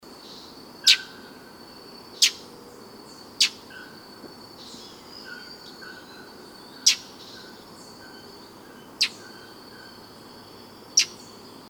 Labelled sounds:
Rufous Gnateater (Conopophaga lineata)
- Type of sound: call
- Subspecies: vulgaris
- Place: Perequê - Angra dos Reis - RJ, Brazil
- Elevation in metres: 50
- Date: 2002-08-01 08:54
- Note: Lowland secondary growth and overgrown plantations. Response to imitation